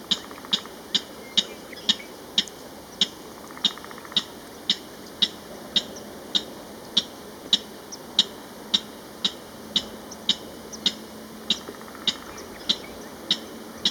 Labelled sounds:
King Rail (Rallus elegans)